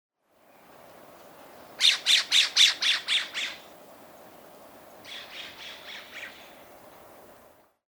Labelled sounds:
California Scrub Jay (Aphelocoma californica)
- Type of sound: flight call
- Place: Pine Creek Rd off Sunrise Hwy, Cleveland National Forest. San Diego Co, California, United States
- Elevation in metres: 1600
- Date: 2012-11-28 08:59